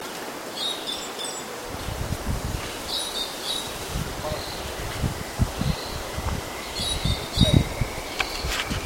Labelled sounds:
Blacksmith Thrush (Turdus subalaris)
- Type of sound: song
- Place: Reserva Biológica do Aguaí, Nova Veneza, Santa Catarina, Brazil
- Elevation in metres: 320
- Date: 2013-11-17 16:30